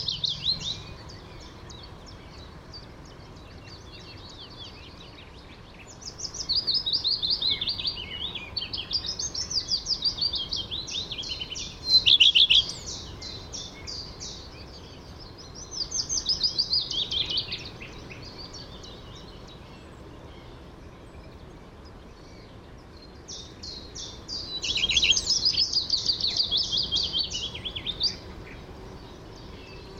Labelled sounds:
Common Redstart (Phoenicurus phoenicurus)
- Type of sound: song